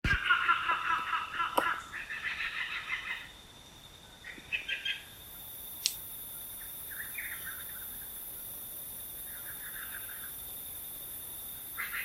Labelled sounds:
Black-casqued Hornbill (Ceratogymna atrata)
- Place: Mipoundi, Lekoko, Haut-Ogooue, Gabon
- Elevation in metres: 600
- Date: 2021-09-01 08:26
- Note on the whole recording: At the edge of a secondary forest, 6 individuals with at least 1 juvenile